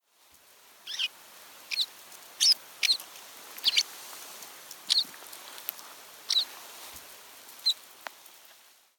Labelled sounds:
White-winged Snowfinch (Montifringilla nivalis)
- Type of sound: call
- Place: Bocca di Selva, Lessinia, Verona, Veneto, Italy
- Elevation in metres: 1600
- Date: 2017-02-11 07:00
- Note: iPhone 7 recording